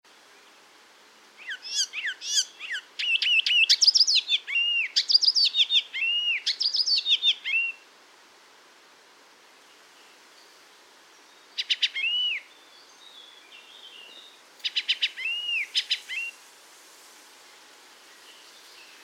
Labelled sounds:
Icterine Warbler (Hippolais icterina)
- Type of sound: song
- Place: Asp, Steinkjer, Trøndelag, Norway
- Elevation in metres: 30
- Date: 2020-07-02 17:45